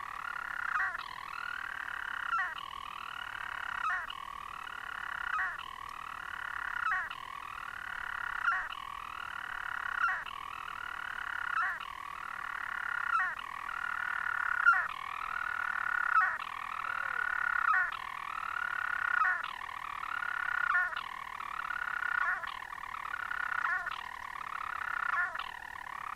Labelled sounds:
European Storm Petrel (Hydrobates pelagicus)
- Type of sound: song